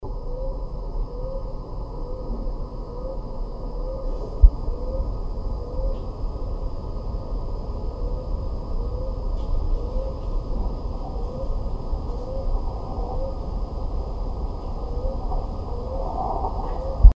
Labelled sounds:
Brown Hawk-Owl (Ninox scutulata)
- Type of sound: song
- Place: Terra Rosa, Chorao Island, North Goa, Goa, India
- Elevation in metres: 20
- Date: 2017-12-07
- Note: During the night